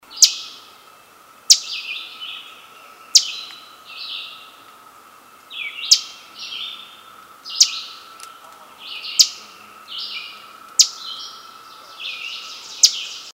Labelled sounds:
Swainson's Warbler (Limnothlypis swainsonii)
- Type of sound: call
- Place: Schoolhouse Gap Trail, Great Smoky Mountains National Park, Tennessee, United States
- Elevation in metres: 500
- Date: 2012-05-02
- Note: A pair moving through the undergrowth of some Rhododendron